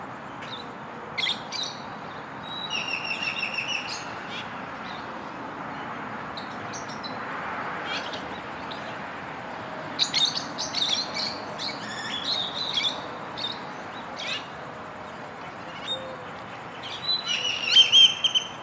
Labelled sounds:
Rosy-faced Lovebird (Agapornis roseicollis)
- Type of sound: call
- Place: Encanto Park (near Phoenix), Maricopa County, Arizona, United States
- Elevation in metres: 340
- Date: 2019-07-31 06:12